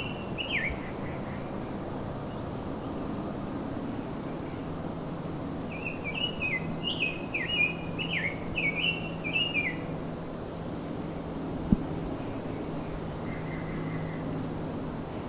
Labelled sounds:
Black-headed Grosbeak (Pheucticus melanocephalus)
- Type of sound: song
- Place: Eastside Bosque, So Valley, Bernalillo County, New Mexico, United States
- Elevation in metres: 1500
- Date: 2017-06-19 09:20